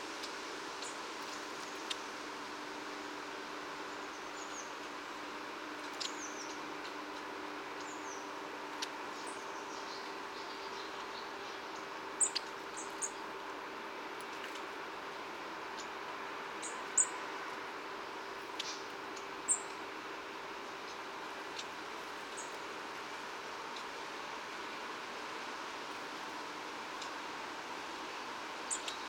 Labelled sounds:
Long-tailed Tit (Aegithalos caudatus)
- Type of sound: call